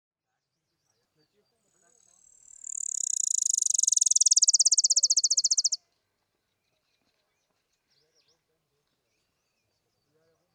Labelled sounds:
Buff-barred Warbler (Phylloscopus pulcher)
- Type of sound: song
- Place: Tungnath, Uttarakhand, India
- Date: 2019-04-21 5:42